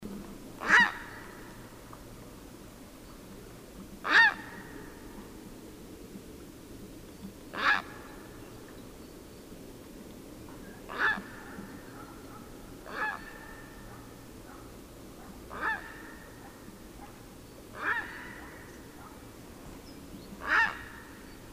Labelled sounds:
Grey Heron (Ardea cinerea)
- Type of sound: call
- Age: adult
- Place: Nature reserve Wkra River, Poland
- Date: 2012-03-07 18:00
- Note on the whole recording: call of second bird following by first to the colony - can be connected with mating just after arrival